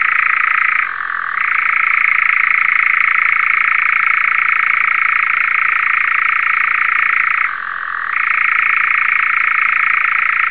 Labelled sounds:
European Nightjar (Caprimulgus europaeus)
- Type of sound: song